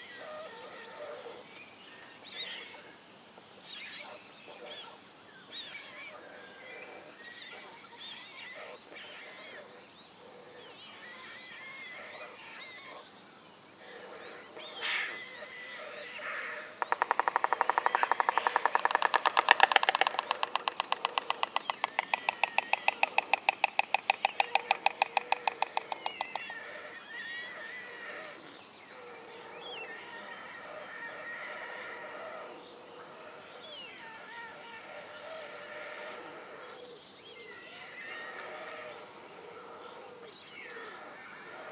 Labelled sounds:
White Stork (Ciconia ciconia)
- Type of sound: begging call
- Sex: female, male
- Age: nestling
- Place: Gmina Goniądz (near Wroceń), Powiat moniecki, Podlaskie, Poland
- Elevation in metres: 120
- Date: 2021-07-16 06:20
- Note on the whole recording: An adult feeding 3 nestlings on the nest (on the electricity pole), second adult sitting on the building. Biebrza river valley, small village. ME 66, Tascam DR-100 MK III